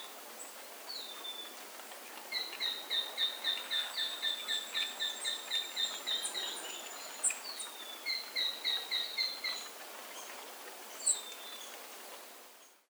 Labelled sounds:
Western Woodhaunter (Automolus virgatus)
- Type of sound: song